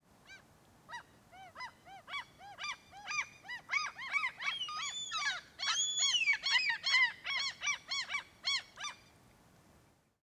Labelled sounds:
Common Gull (Larus canus)
- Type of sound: flight call
- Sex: male
- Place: Kvaløyvågen, Tromsø, Troms og Finnmark, Norway
- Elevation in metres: 10
- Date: 2023-05-12 19:00